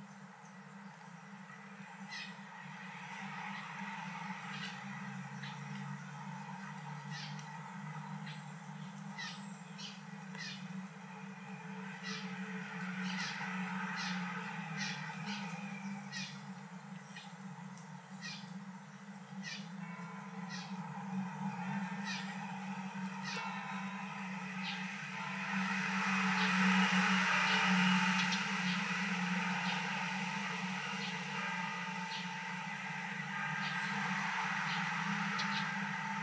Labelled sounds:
Eurasian Tree Sparrow (Passer montanus)